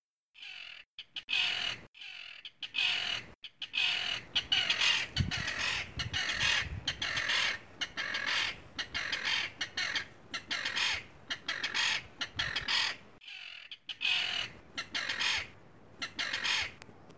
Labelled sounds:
Mangrove Rail (Rallus longirostris)
- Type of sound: call, song
- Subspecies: berryorum
- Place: Chomes, Puntarenas, Costa Rica
- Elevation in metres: 0
- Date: 2017-09-17 11:00